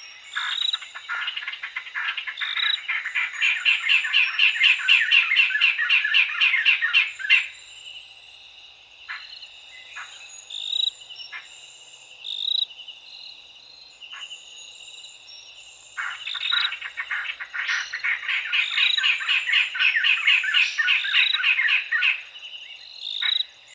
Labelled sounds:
Cabanis's Greenbul (Phyllastrephus cabanisi)
- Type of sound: song